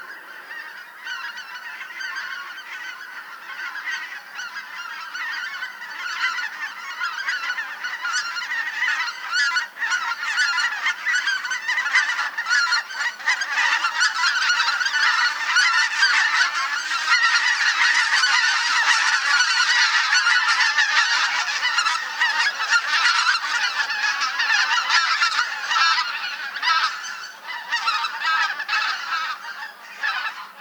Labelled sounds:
Greater White-fronted Goose (Anser albifrons)